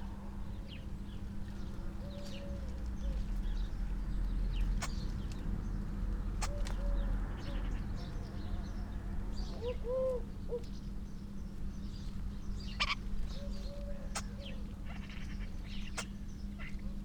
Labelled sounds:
Common Starling (Sturnus vulgaris)